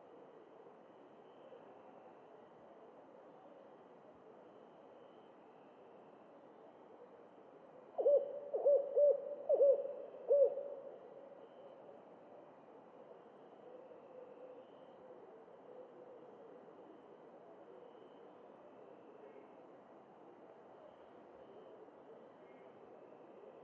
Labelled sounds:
Fulvous Owl (Strix fulvescens)
- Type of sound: song